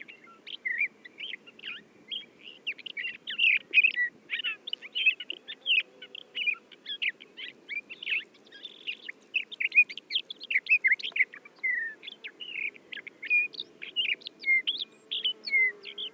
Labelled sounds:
Sage Thrasher (Oreoscoptes montanus)
- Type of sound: song